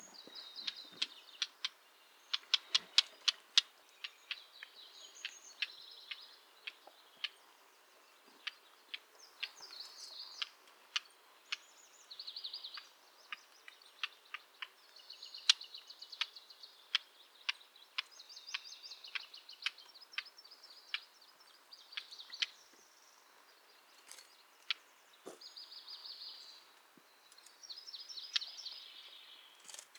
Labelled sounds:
Thick-billed Warbler (Arundinax aedon)
- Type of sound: call
- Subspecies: rufescens
- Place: Amgu, Terneysky District, Primorsky Krai, Russian Federation
- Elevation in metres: 5
- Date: 2011-05-30 07:30